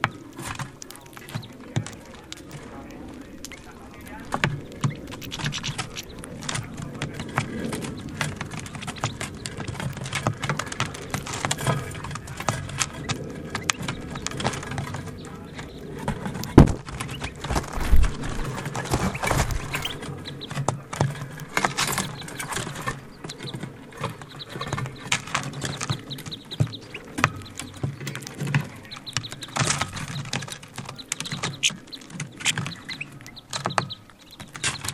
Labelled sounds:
European Goldfinch (Carduelis carduelis)